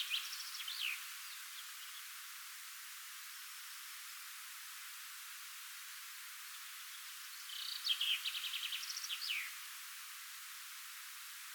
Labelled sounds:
Common Chaffinch (Fringilla coelebs)
- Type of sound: song